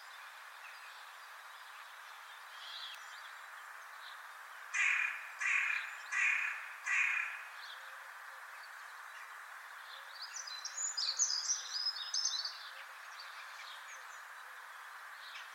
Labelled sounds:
Dunnock (Prunella modularis)
- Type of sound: song